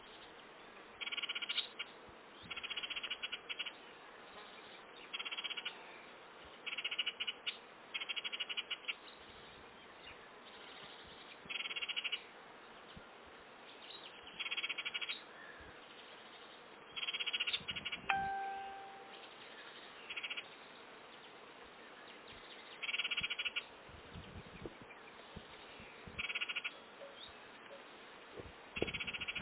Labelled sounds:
Melodious Warbler (Hippolais polyglotta)
- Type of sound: call
- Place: Sierra de Béjar (near Navalmoral), Salamanca, Castilla y León, Spain
- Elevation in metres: 800
- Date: 2021-07-03 10:00
- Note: Se trata de un camino con arbolado abierto, aunque en algunas zonas se vuelve más densa, predominan Fresnos y robles, hay zonas con grandes espacios abiertos dedicados a la ganadería